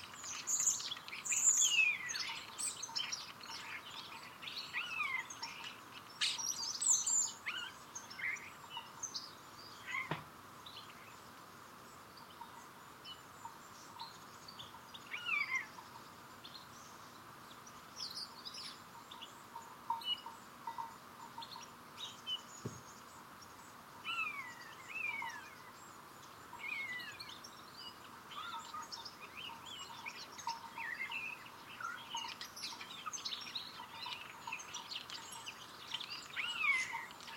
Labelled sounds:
Common Starling (Sturnus vulgaris)